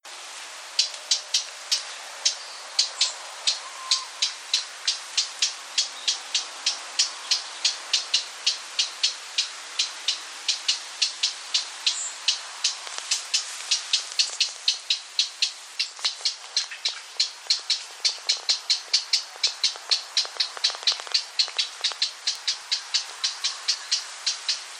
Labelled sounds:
Eurasian Blackcap (Sylvia atricapilla)
- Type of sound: alarm call
- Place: Plouha, Côtes-d'Armor, Bretagne, France
- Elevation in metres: 10
- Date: 2020-08-26 18:00
- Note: Feeds on bay laurel